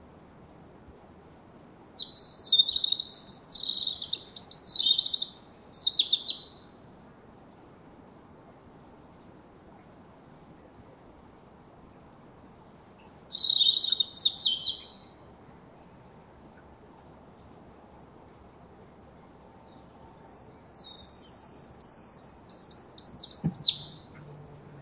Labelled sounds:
European Robin (Erithacus rubecula)
- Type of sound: song